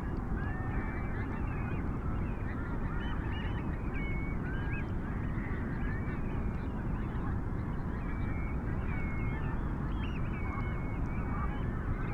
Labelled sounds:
Pink-footed Goose (Anser brachyrhynchus)